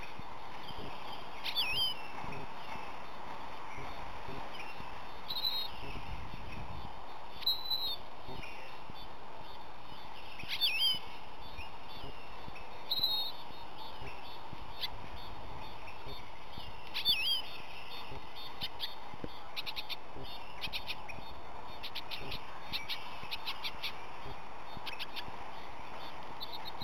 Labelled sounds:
Lesser Goldfinch (Spinus psaltria)